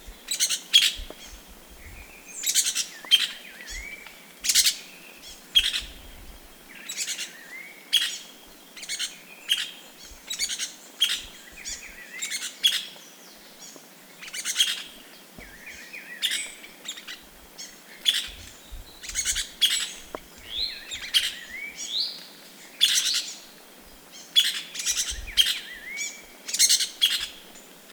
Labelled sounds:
White-spotted Woodpecker (Veniliornis spilogaster)